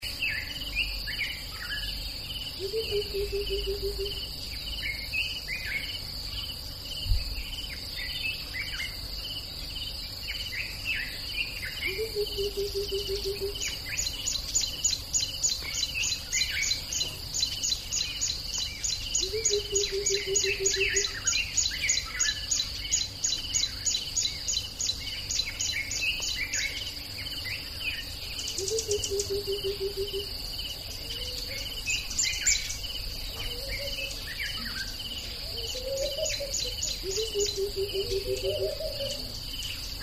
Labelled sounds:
Senegal Coucal (Centropus senegalensis)
- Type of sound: call
- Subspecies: flecki
- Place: South Luangwa National Park Home, Zambia
- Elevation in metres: 510
- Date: 2007-07-02 06:30